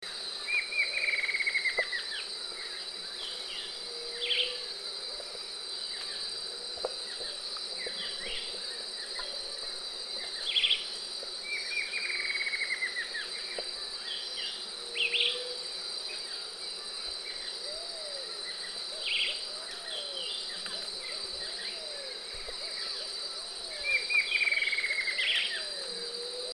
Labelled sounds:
Rufous-margined Antwren (Herpsilochmus rufimarginatus)
- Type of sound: song
- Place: Botucatu, São Paulo, Brazil
- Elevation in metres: 850
- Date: 2016-12-20 06:00
- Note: FCF01857 - Fonoteca Casa da Floresta